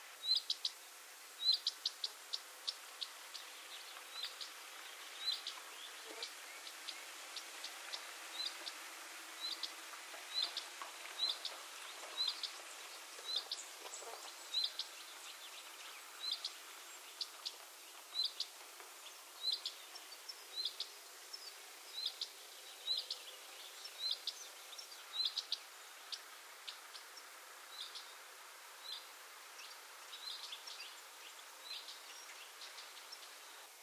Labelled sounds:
Common Redstart (Phoenicurus phoenicurus)
- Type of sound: call